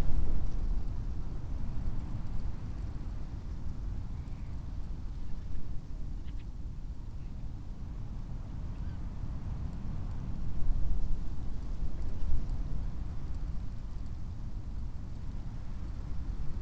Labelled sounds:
Common Starling (Sturnus vulgaris)